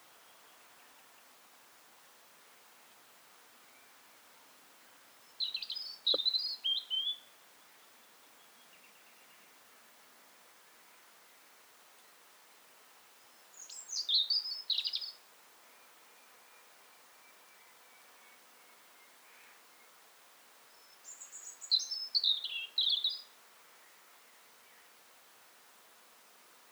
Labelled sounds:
European Robin (Erithacus rubecula)
- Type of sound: song